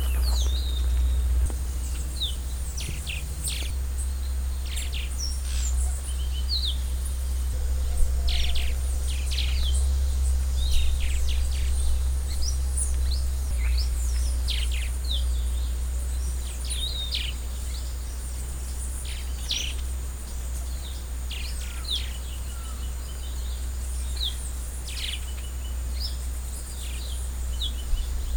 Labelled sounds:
Brown-chested Martin (Progne tapera)
- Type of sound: song
- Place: San Francisco Nature Reserve, Torti, Panama
- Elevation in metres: 320
- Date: 2017-06-06 15:56
- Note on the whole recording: Recording was edited for length and normalized to -3dB